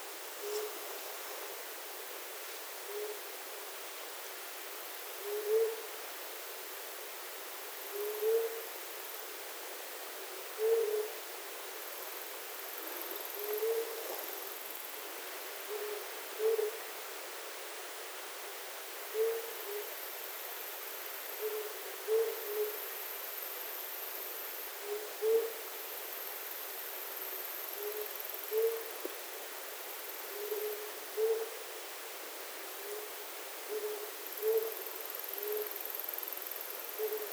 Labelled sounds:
Flammulated Owl (Psiloscops flammeolus)
- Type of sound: call